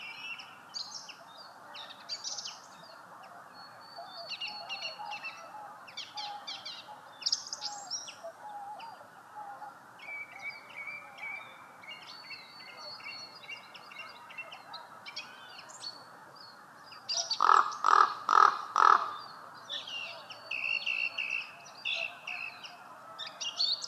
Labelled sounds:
Northern Raven (Corvus corax)
- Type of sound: call